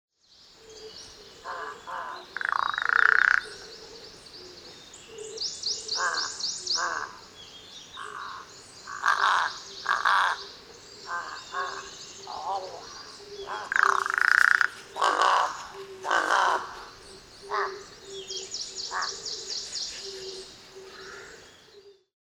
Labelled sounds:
Large-billed Crow (Corvus macrorhynchos)